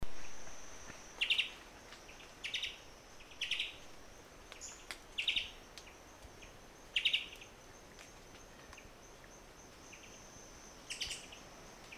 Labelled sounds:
Tooth-billed Tanager (Piranga lutea)
- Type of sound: call
- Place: Altos del Torreón, Altos de Cerro Azul, Panama
- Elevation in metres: 800
- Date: 2011-04-08